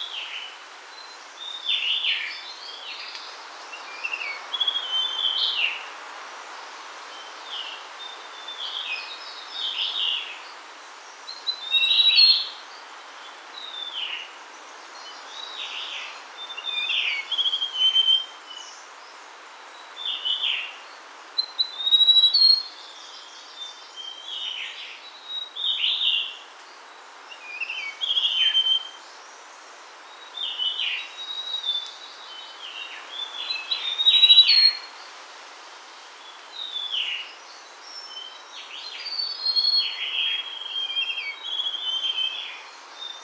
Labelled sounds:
Mountain Tailorbird (Phyllergates cucullatus)
- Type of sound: song